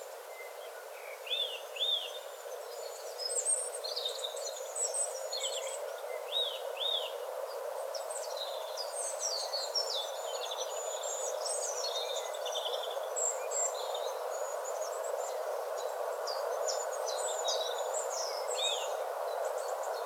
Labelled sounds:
European Robin (Erithacus rubecula)